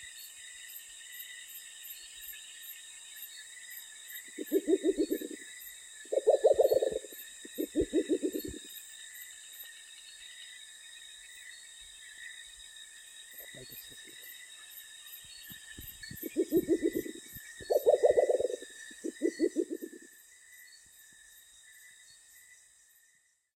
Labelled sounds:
Tawny-browed Owl (Pulsatrix koeniswaldiana)
- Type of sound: song